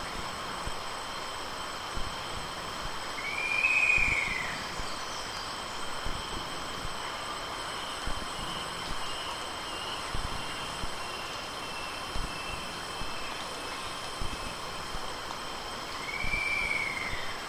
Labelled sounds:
Yellow-billed Kingfisher (Syma torotoro)
- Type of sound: song